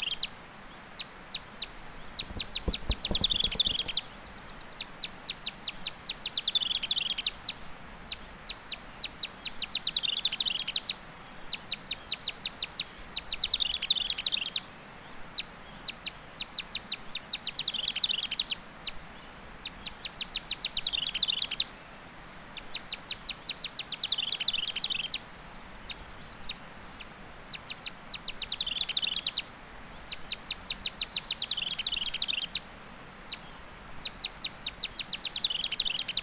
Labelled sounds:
Buff-winged Cinclodes (Cinclodes fuscus)
- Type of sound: song